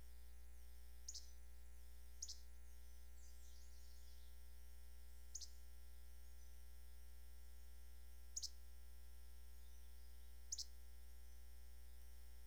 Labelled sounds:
Least Flycatcher (Empidonax minimus)
- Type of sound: song
- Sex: male
- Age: adult
- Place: Beatton Provincial Park, Canada
- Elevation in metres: 700
- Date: 1986-07-08 09:00
- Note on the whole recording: As recorded. Mic in Parabola